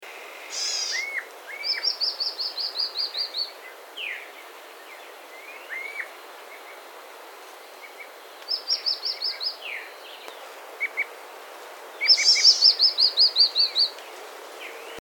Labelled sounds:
Tropical Gnatcatcher (Polioptila plumbea)
- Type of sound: call, song
- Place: Reserva Montecano, Falcon, Venezuela
- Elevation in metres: 50
- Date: 2006-12-17 16:00